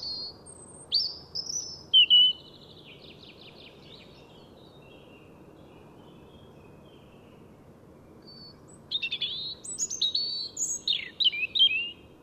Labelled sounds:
European Robin (Erithacus rubecula)
- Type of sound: song